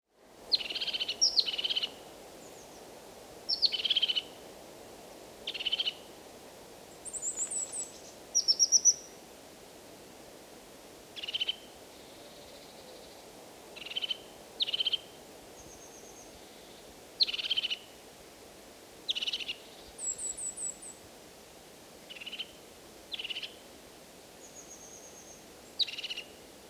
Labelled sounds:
European Crested Tit (Lophophanes cristatus)
- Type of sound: call
- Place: Montfort-sur-Boulzane, Aude, Occitanie, France
- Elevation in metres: 1400
- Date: 2022-02-27 16:45